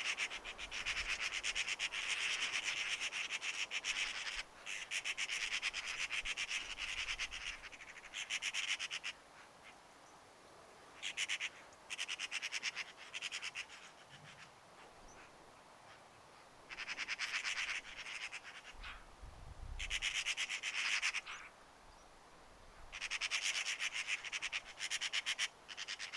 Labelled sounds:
Eurasian Magpie (Pica pica)
- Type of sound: call